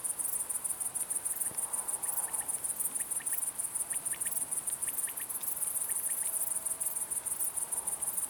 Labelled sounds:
Common Quail (Coturnix coturnix)
- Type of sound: song
- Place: Söderköping Municipality, Östergötland County, Sweden
- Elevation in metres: 40
- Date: 2022-08-02 21:35